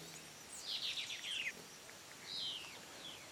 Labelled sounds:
Plain-crested Elaenia (Elaenia cristata)
- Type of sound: alarm call, call
- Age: adult
- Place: Porto Franco, Maranhão Ecopousada Brasil, Brazil
- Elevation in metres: 280
- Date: 2022-12-01 7:30
- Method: in the hand